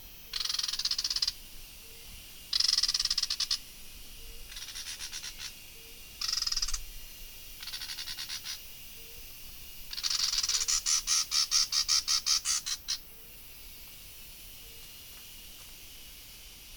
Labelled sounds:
Bay Wren (Cantorchilus nigricapillus)
- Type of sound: call